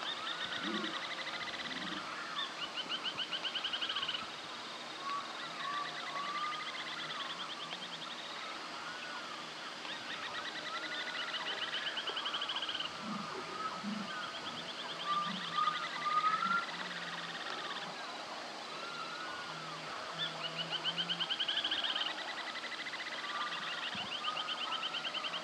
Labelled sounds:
Cinereous-breasted Spinetail (Synallaxis hypospodia)